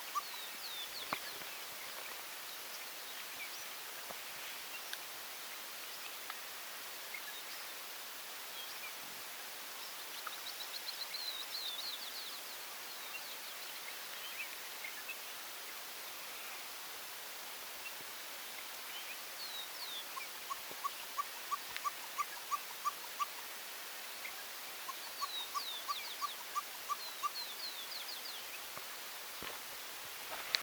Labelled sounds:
Least Seedsnipe (Thinocorus rumicivorus)
- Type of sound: call